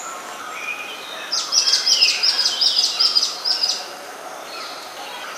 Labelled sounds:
Velvet-fronted Nuthatch (Sitta frontalis)
- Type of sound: call
- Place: Gangawatakorale (near Kandy), Kandy, Central Province, Sri Lanka
- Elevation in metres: 550
- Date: 2007-03-15 17:15
- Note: 3-4 birds high up in trees opposite Green Woods